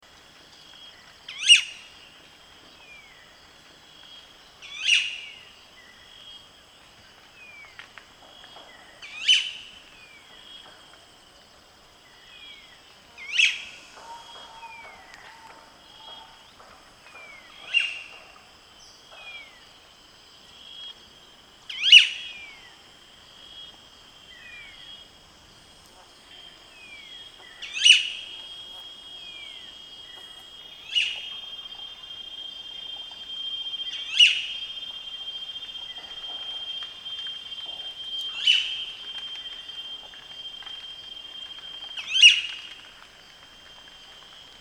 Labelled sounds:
Uniform Woodcreeper (Hylexetastes uniformis)
- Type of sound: call
- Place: Cristalino Jungle Lodge, MT, Brazil
- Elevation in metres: 260
- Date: 2012-10-10 08:00
- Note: natural vocalization; calls from an unseen bird in dense primary forest. Recorded from a canopy tower, so I'm not sure at what level the bird was singing from, but it was significantly lower than I was